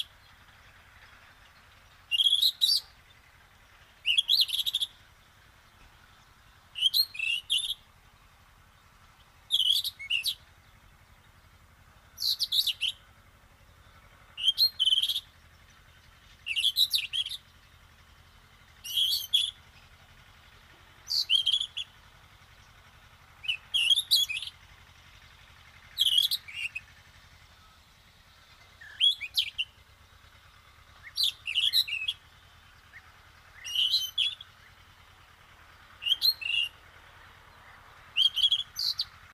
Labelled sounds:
Rufous-tailed Scrub Robin (Cercotrichas galactotes)
- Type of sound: song